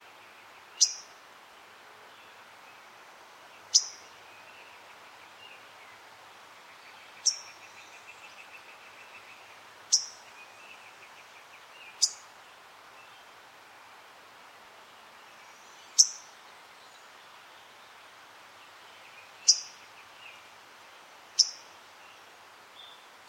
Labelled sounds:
Northern Waterthrush (Parkesia noveboracensis)
- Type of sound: call
- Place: Mt. Auburn Cemetery, Cambridge, Massachusetts, United States
- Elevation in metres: 10
- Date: 2013-05-24 08:00
- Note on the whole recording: Moderate noise removal and high-pass filtering applied. Calling from hedges approximately 100 m from any body of water. Same bird recorded singing in XC134854